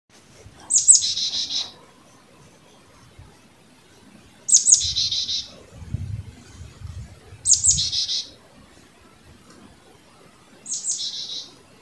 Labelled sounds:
Japanese Tit (Parus minor)
- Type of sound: call
- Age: adult
- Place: 千灵山, Beijing, China
- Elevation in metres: 100
- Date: 2022-02-09 16:55